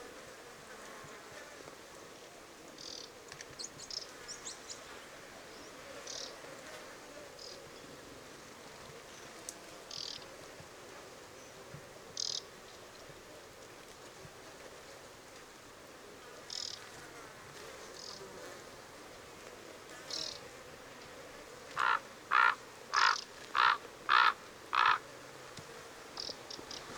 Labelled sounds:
Taiga Flycatcher (Ficedula albicilla)
- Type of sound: call, rattle
- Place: Urdgol, Chandmani, Khovd, Mongolia
- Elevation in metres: 1700
- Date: 2022-08-30 09:00